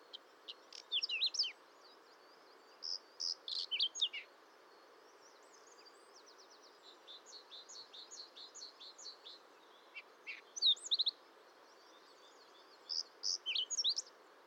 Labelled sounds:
Whinchat (Saxicola rubetra)
- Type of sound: song